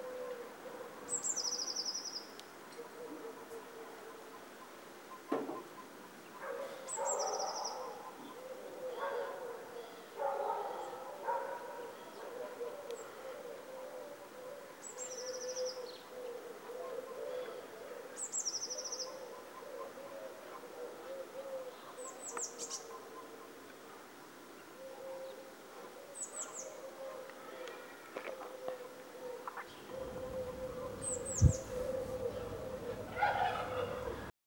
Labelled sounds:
Eurasian Blue Tit (Cyanistes caeruleus)
- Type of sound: song